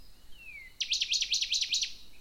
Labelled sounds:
Cinnamon Bracken Warbler (Bradypterus cinnamomeus)
- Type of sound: song
- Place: Bufumbira (near Bwanjebe), Wilaya ya Kisoro, Mkoa wa Magharibi, Uganda
- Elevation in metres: 2600
- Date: 2005-11-22 11:00
- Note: No modification. Along the trail towards Mt. Sabinyo, no exact coordinates